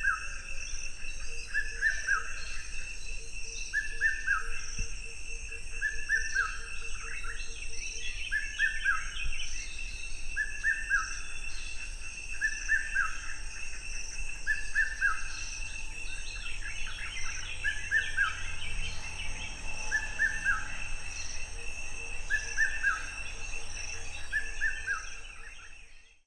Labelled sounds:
Red-chested Cuckoo (Cuculus solitarius)
- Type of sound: song